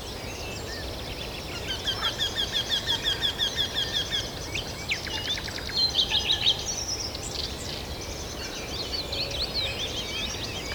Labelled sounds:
Eurasian Wryneck (Jynx torquilla)
- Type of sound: song